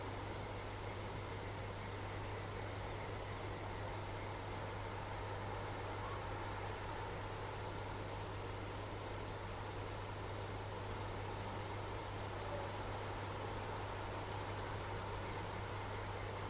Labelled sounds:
Spotted Flycatcher (Muscicapa striata)
- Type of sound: nocturnal flight call
- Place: Pléhédel, Côtes-d'Armor, Bretagne, France
- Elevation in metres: 90
- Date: 2021-05-09 00:00